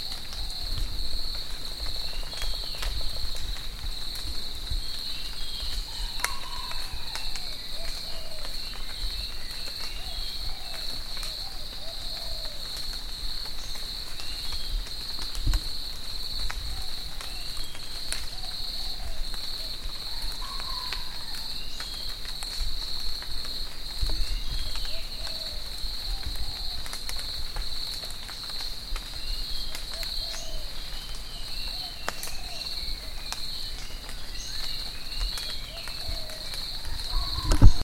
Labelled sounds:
Puff-throated Babbler (Pellorneum ruficeps)
- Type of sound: song